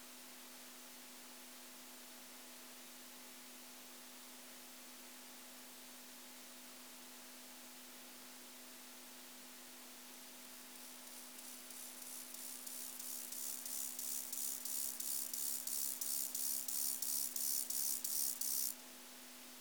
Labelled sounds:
Chorthippus mollis
- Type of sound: calling song